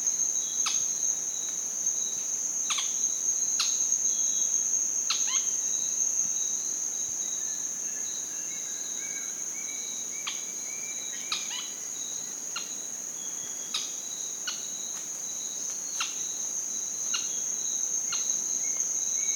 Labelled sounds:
Olive-backed Foliage-gleaner (Automolus infuscatus)
- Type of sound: call